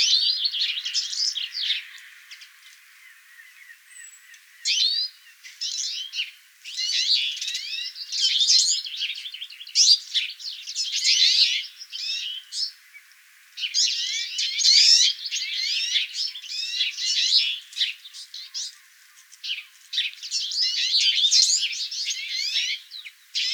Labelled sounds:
Twite (Linaria flavirostris)